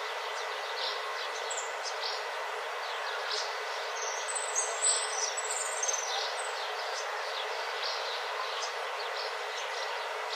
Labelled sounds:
Little Swift (Apus affinis)
- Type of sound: flight call